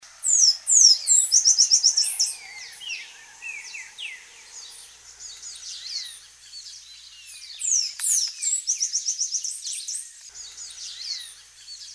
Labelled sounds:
Black-capped Sparrow (Arremon abeillei)
- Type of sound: song
- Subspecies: nigriceps
- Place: Las Juntas, Cajamarca, Peru
- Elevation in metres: 460
- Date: 2010-01-06